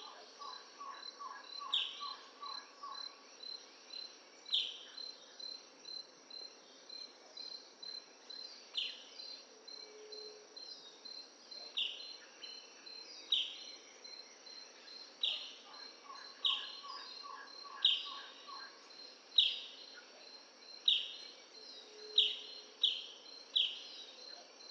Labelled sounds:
Boat-billed Flycatcher (Megarynchus pitangua)
- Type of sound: dawn song